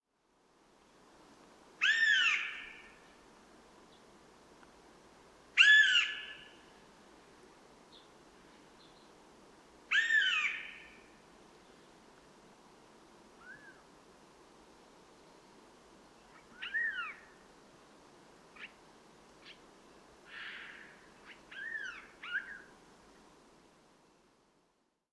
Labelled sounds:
Siberian Jay (Perisoreus infaustus)
- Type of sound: call
- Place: Överrödå, Umeå, Västerbottens län, Sweden
- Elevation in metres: 280
- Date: 2020-10-15 08:30
- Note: Foraging group of three birds, spending much time on ground